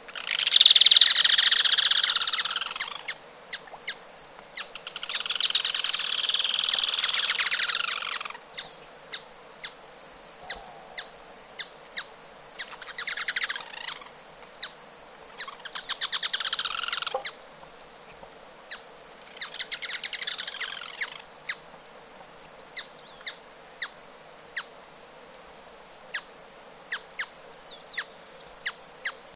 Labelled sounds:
Yellow-chinned Spinetail (Certhiaxis cinnamomeus)
- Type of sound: song